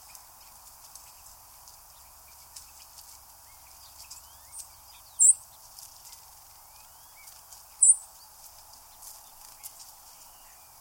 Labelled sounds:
Red Fox Sparrow (Passerella iliaca)
- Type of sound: flight call